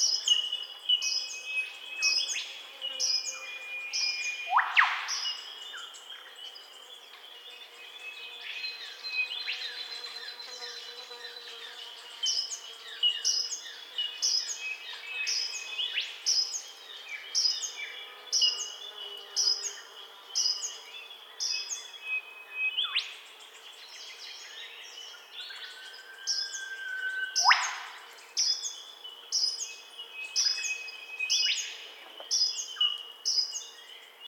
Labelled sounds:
Rockwarbler (Origma solitaria)
- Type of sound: song